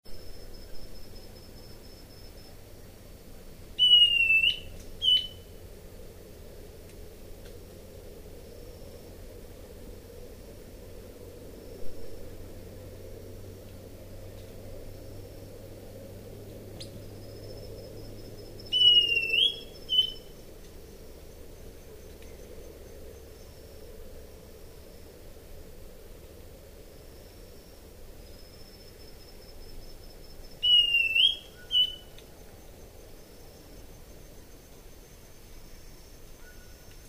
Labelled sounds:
Guianan Schiffornis (Schiffornis olivacea)
- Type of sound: song
- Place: Reserva Biologica da Campina, north of Manaus, Brazil
- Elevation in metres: 200
- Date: 2006-08-02 07:45
- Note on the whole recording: elev to be reviewed, uncertain